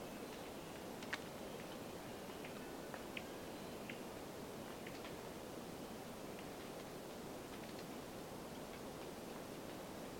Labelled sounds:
Grey-breasted Wood Wren (Henicorhina leucophrys)
- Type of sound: call
- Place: Huila, San Agustín, Reserva Los Yalcones, Cerca a la casa de la Reserva, Colombia
- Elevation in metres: 2500
- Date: 2005-08-17